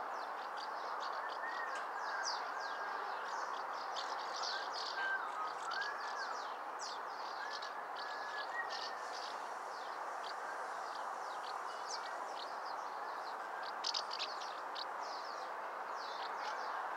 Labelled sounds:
Common House Martin (Delichon urbicum)
- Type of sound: flight call